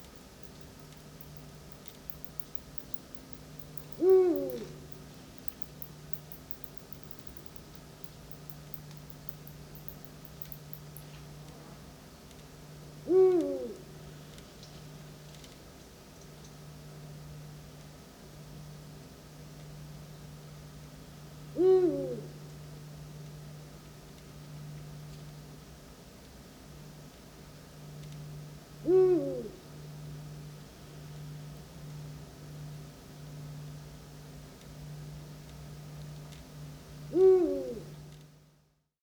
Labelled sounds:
Eurasian Eagle-Owl (Bubo bubo)
- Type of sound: song